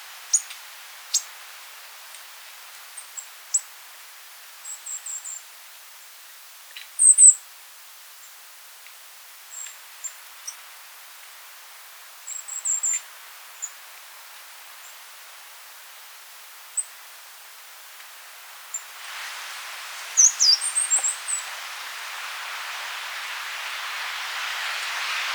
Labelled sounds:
Coal Tit (Periparus ater)
- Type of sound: alarm call, call
- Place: Valleraugue, Gard, Occitanie, France
- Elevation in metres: 1400
- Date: 2017-07-14 10:00